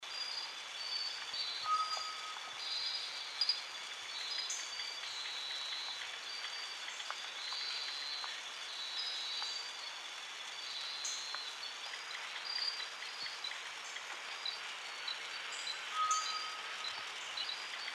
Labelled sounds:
Solitary Tinamou (Tinamus solitarius)
- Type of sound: song
- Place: Estação Ecológica de Murici, Murici, Alagoas, Brazil
- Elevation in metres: 550
- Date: 2019-02-25 4:32
- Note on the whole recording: DCB 754-1Bb